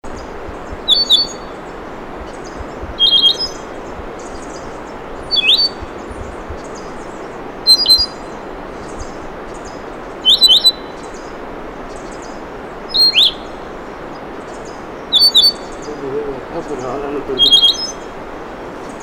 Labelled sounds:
Andean Solitaire (Myadestes ralloides)
- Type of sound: song
- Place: Nono-Tandayapa road, Pichincha, Ecuador
- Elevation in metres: 2100
- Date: 2014-07-02 14:00